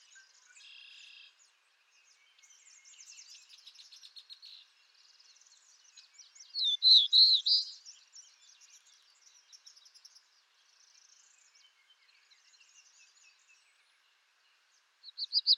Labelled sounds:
Black-throated Blue Warbler (Setophaga caerulescens)
- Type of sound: song